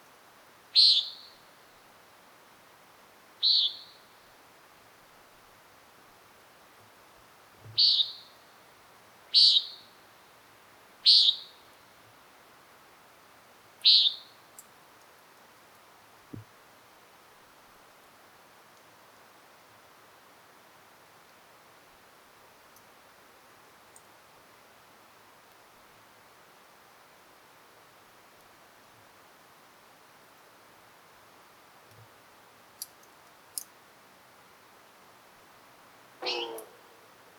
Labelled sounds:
Common Nighthawk (Chordeiles minor)
- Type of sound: call
- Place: Near Sayres Lake, Canada
- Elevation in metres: 140
- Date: 2019-08-04 20:00
- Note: Processed with a high pass filter (6dB, 1000Hz) and noise reduction (level 5)